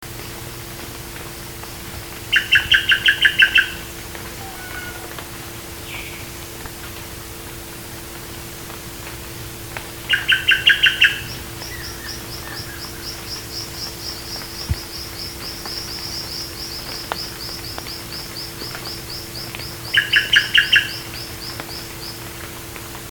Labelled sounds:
Solitary Cacique (Cacicus solitarius)
- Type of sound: song
- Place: Kapawi Lodge, 170km SE Puyo, Pastaza Province, Ecuador
- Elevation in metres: 200
- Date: 2001-04-08 09:00